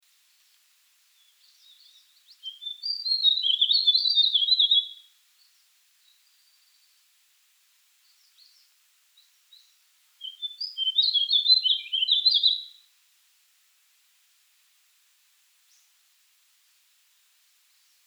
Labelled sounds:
Slaty-backed Flycatcher (Ficedula erithacus)
- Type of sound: song
- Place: Wuling Shan Nature Reserve, Hebei Province, China
- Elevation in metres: 1800
- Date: 2021-06-01 12:30